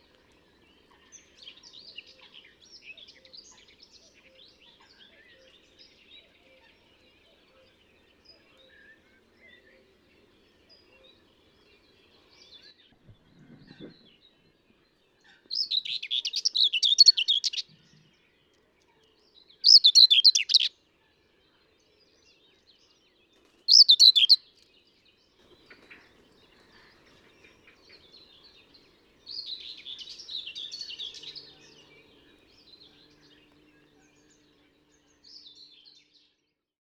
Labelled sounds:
Common Whitethroat (Curruca communis)
- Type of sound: song